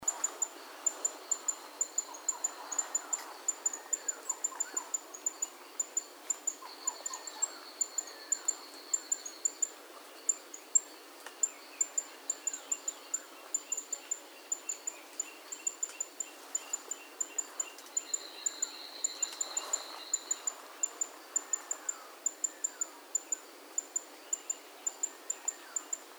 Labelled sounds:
Yellow-bellied Sunbird-Asity (Neodrepanis hypoxantha)
- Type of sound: call
- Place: Vohiparara trail, Ranomafana NP, Fianarantsoa Prov., Madagascar
- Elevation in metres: 1200
- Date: 2008-11-20 08:20